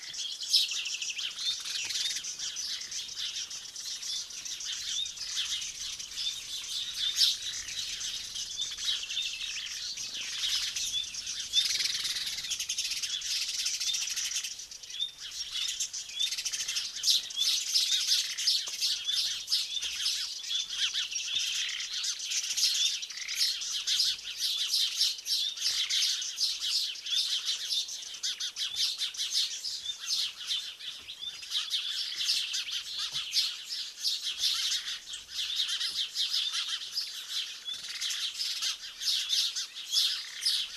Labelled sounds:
House Sparrow (Passer domesticus)